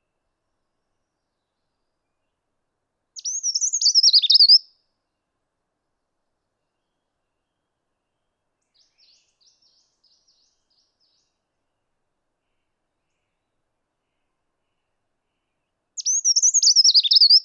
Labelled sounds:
Scaly-breasted Cupwing (Pnoepyga albiventer)
- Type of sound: song